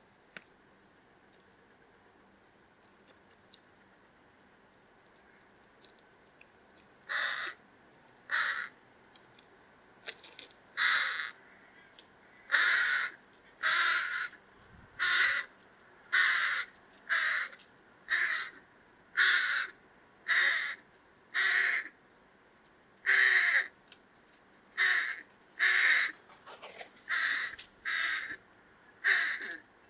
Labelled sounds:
Hooded Crow (Corvus cornix)